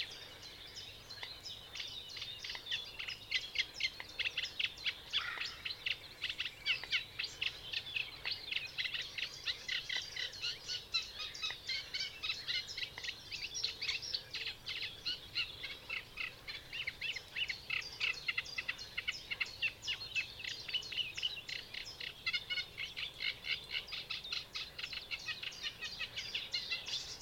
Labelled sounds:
Eurasian Reed Warbler (Acrocephalus scirpaceus)
- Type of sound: song